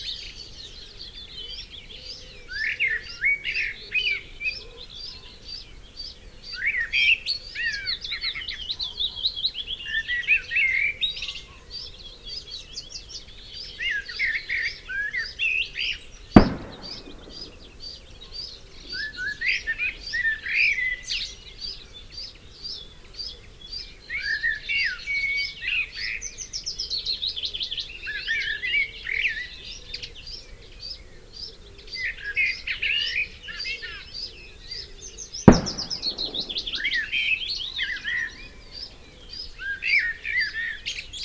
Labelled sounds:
Willow Warbler (Phylloscopus trochilus)